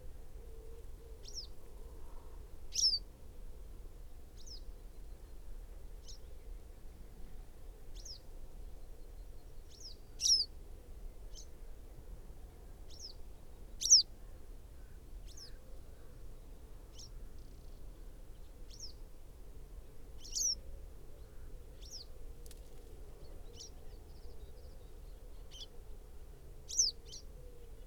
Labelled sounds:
Western Yellow Wagtail (Motacilla flava)